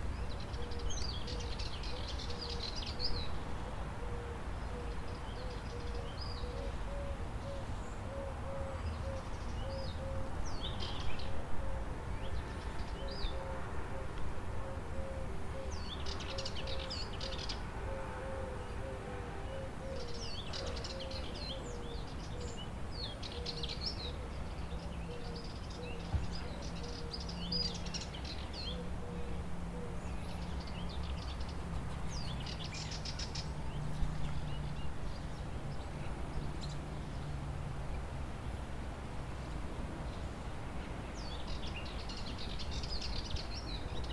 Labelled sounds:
Sardinian Warbler (Curruca melanocephala)